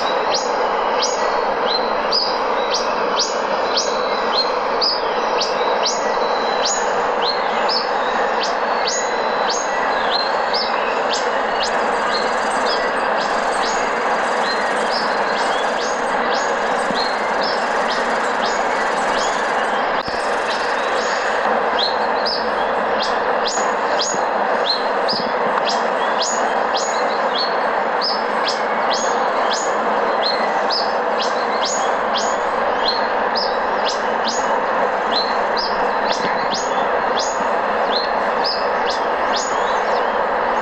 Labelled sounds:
Yellow-throated Bush Tanager (Chlorospingus flavigularis)
- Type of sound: song